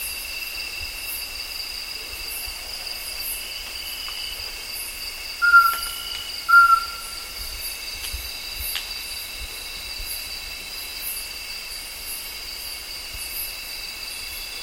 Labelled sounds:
Mountain Scops Owl (Otus spilocephalus)
- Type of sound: call